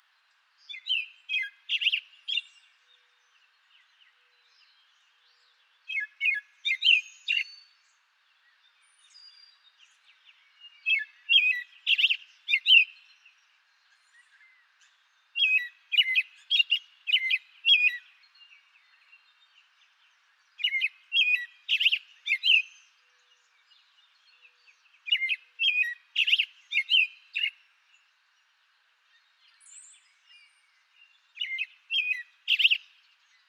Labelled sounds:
American Robin (Turdus migratorius)
- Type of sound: song
- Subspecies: migratorius
- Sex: male
- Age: adult
- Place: Tawas Point State Park (near East Tawas), Iosco County, Michigan, United States
- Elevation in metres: 180
- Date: 2023-05-19 05:58
- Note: song about sunrise